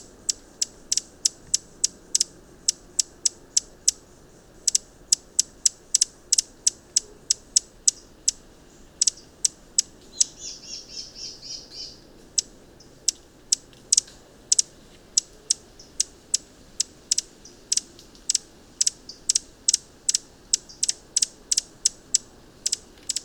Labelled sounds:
White-bellied Emerald (Chlorestes candida)
- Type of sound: call
- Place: Chemuyil predio el venado Tulum, Quintana Roo, Mexico
- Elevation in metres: 10
- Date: 2018-12-07 08:30